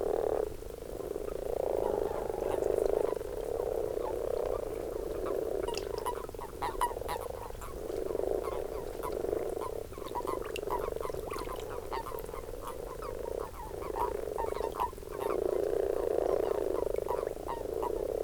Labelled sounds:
Common Frog (Rana temporaria)
- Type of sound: advertisement call